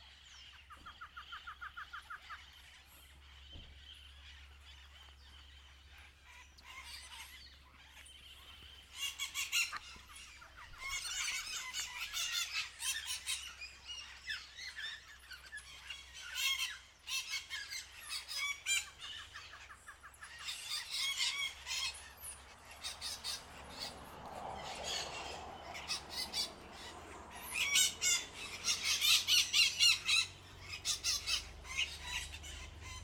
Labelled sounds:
Finsch's Parakeet (Psittacara finschi)
- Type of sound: call